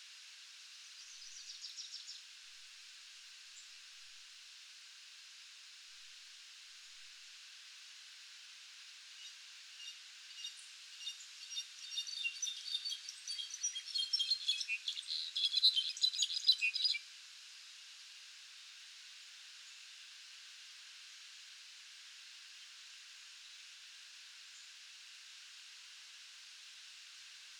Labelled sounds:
Brown-backed Solitaire (Myadestes occidentalis)
- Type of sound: song